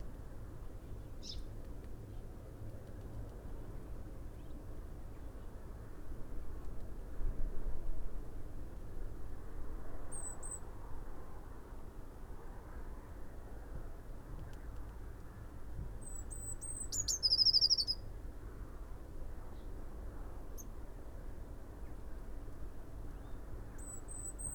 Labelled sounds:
Eurasian Blue Tit (Cyanistes caeruleus)
- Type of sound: call